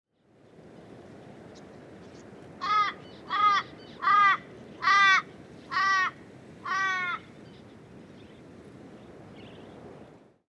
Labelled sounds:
Australian Raven (Corvus coronoides)
- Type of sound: call
- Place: Sturt NP, Olive Downs area, New South Wales, Australia
- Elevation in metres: 190
- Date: 2020-08-27 09:30